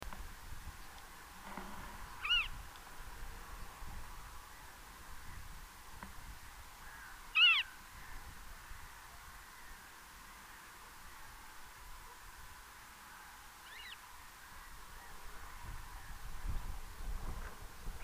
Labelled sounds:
Western Marsh Harrier (Circus aeruginosus)
- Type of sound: call, flight call, song, song of male and call of female
- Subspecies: aeruginosus
- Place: Dratów Lake (jezioro Dratów), Poland
- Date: 2012-04-06 12:00
- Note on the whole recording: song of male and call of female in the early phase of pair formation, in the sky above territory